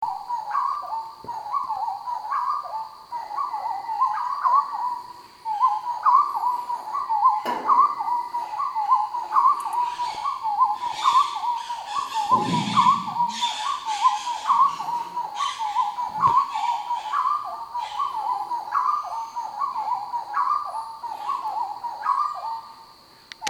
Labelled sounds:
Spotted Wood Quail (Odontophorus guttatus)
- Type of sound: song
- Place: Parque Nacional La Muralla, Olancho, Honduras
- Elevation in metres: 900
- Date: 2016-07-30 06:00